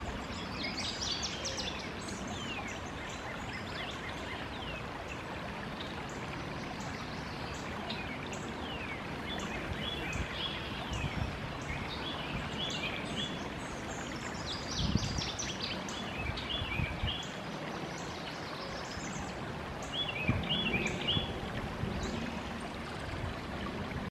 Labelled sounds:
Northern Waterthrush (Parkesia noveboracensis)
- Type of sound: song
- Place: Norristown Farm Park, Pennsylvania, United States
- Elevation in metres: 50
- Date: 2015-05-22 09:00